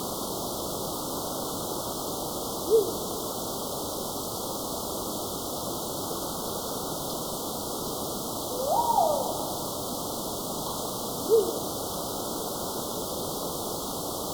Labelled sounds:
African Wood Owl (Strix woodfordii)
- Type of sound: song